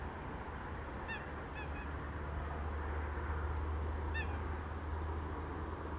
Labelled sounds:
Eurasian Coot (Fulica atra)
- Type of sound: flight call, nocturnal flight call
- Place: Great Britain (near Malmesbury), Wiltshire, England, United Kingdom
- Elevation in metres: 80
- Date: 2021-02-22 23:07
- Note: Snip from nocturnal migration recording